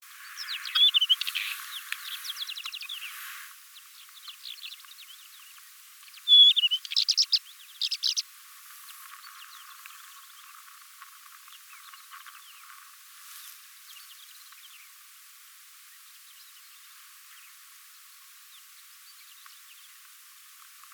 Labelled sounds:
Desert Wheatear (Oenanthe deserti)
- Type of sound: call, song
- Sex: male
- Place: Aral District, Kyzylorda Province, Kazakhstan
- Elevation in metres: 100
- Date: 2014-04-29 06:30